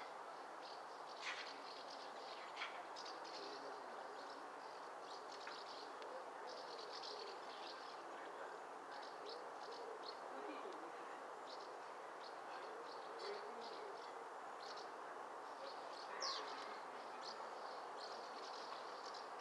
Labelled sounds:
Common House Martin (Delichon urbicum)
- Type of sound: flight call